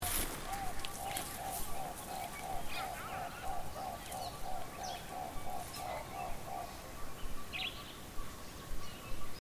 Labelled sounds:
Guinea Turaco (Tauraco persa)
- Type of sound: song
- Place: Mbam et Djerem National Park, main forest transect, ecotone savanna-forest, Cameroon
- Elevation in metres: 800
- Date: 2019-03-06 08:00
- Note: Probably same group as XC468028 but from a different point (80 meters with respect to the first point). Recording distance maybe 25 meters